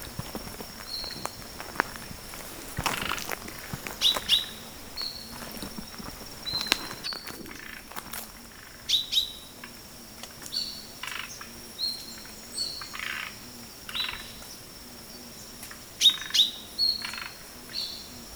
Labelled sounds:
Common Chaffinch (Fringilla coelebs)
- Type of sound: call